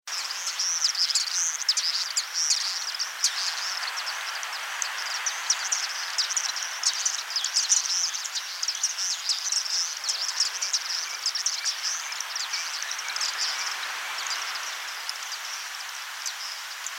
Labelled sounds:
Germain's Swiftlet (Aerodramus germani)
- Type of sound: flight call
- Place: Palawan; St. Paul's Park, Philippines
- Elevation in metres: 1
- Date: 2010-04-22